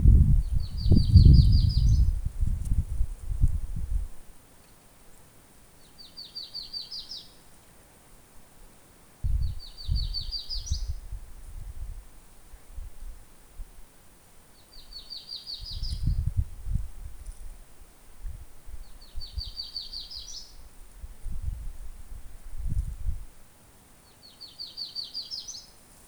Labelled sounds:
Myrtle Warbler (Setophaga coronata)
- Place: Les Laurentides Regional County Municipality (near Mont-Tremblant), Laurentides, Quebec, Canada
- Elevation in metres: 650
- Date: 2023-05-05 11:30
- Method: in the hand